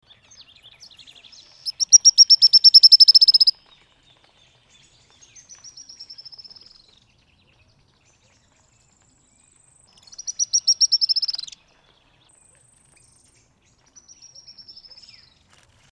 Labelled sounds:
Bolivian Spinetail (Cranioleuca henricae)
- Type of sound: song
- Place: Along road down to the Río Khatu; near Inquisivi, La Paz, Bolivia
- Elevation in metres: 2300
- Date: 2013-08-23 06:45
- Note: natural vocalization; 'short songs' from one of a pair moving at mid-level in some large trees in dense arid forest on a steep slope